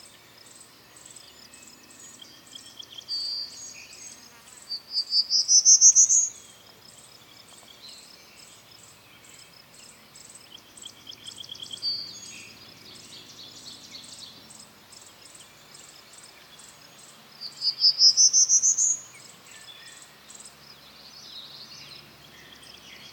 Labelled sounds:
Prairie Warbler (Setophaga discolor)
- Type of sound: song
- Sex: male
- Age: adult
- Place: Lancy Brook Wetlands Brookline / Mason, Hillsborough County, New Hampshire, United States
- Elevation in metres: 110
- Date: 2021-06-20 10:30